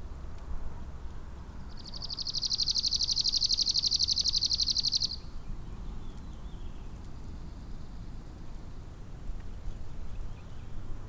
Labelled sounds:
Arctic Warbler (Phylloscopus borealis)
- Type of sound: song